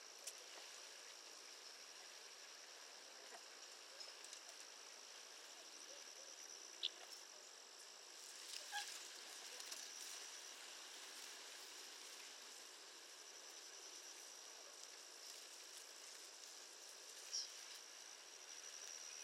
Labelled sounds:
Dickcissel (Spiza americana)
- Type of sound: call
- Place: Rodeo, Hidalgo County, New Mexico, United States
- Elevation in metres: 1200
- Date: 2019-09-11 06:57
- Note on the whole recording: chips and distant buzzes from at least four, perhaps as many as six; rare migrant here in major flight year; interval shortened at 2:16; at 2:48, an interesting call that was a squabble between two birds; widely scattered chips thereafter (some good), with buzzes at the end as a couple took off